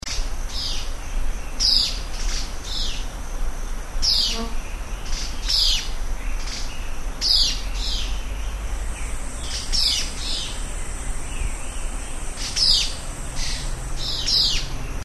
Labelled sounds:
Black-capped Foliage-gleaner (Philydor atricapillus)
- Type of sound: call
- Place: Brazil Serra do Prata, Sambaqui Rd, S of Morretes, e Paraná, Brazil
- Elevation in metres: 15
- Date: 1998-12-15 17:02